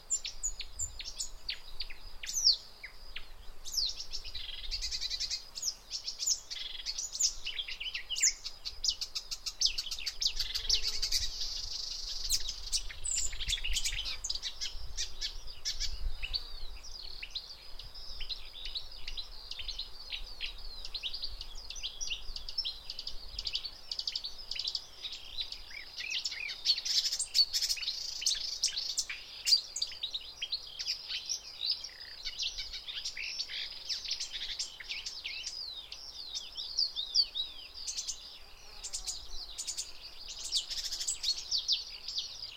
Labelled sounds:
Marsh Warbler (Acrocephalus palustris)
- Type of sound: song